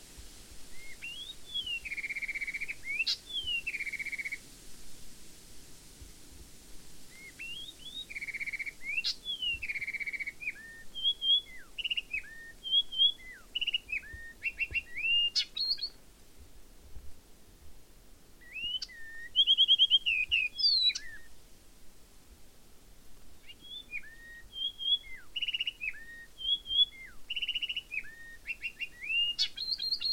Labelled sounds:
Mountain Yellow Warbler (Iduna similis)
- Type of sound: song